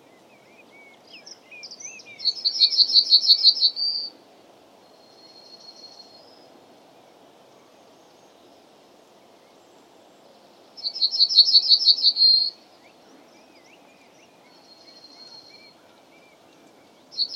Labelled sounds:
Yellowhammer (Emberiza citrinella)